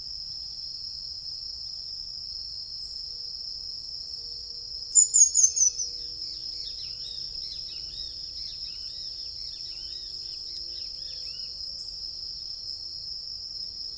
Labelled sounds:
Pin-tailed Manakin (Ilicura militaris)
- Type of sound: song